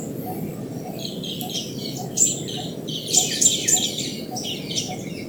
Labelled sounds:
Asian Green Bee-eater (Merops orientalis)
- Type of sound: call
- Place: IIT Madras, Chennai, Tamil Nadu, India
- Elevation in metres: 10
- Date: 2019-01-10 08:08